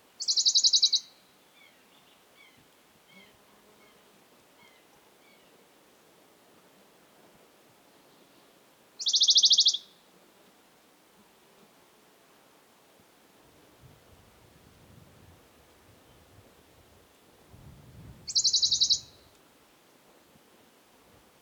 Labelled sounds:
Western Bonelli's Warbler (Phylloscopus bonelli)
- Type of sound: song